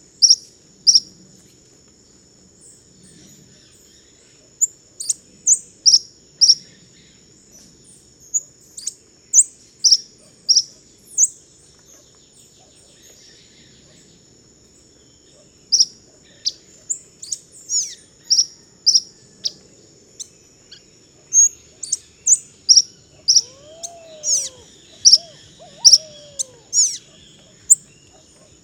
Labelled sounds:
Scaly-breasted Hummingbird (Phaeochroa cuvierii)
- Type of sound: song